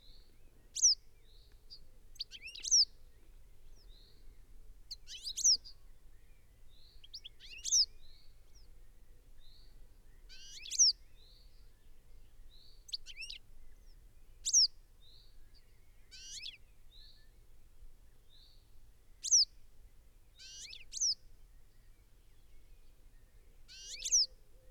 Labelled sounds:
Western Yellow Wagtail (Motacilla flava)
- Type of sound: call
- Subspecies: flavissima
- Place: Ryedale District, (near Helperthorpe), North Yorkshire, England, United Kingdom
- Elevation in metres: 80
- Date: 2019-04-30 05:54